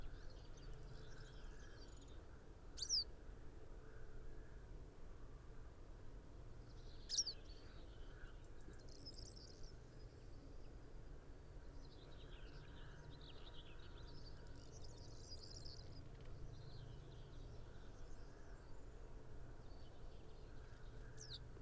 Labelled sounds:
Western Yellow Wagtail (Motacilla flava)
- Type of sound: call, flight call
- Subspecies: flavissima
- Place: Ryedale District, (near West Lutton), North Yorkshire, England, United Kingdom
- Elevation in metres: 90
- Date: 2010-07-24 06:47